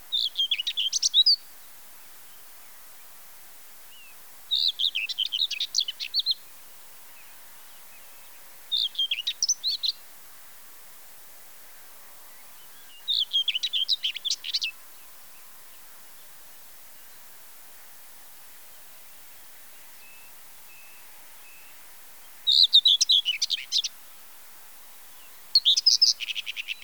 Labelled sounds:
Common Whitethroat (Curruca communis)
- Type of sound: song